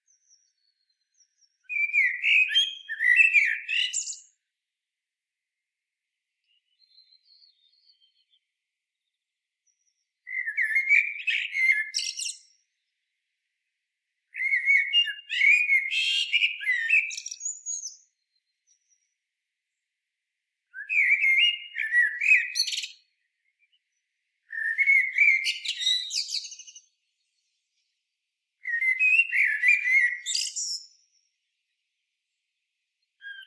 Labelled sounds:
Common Blackbird (Turdus merula)
- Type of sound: song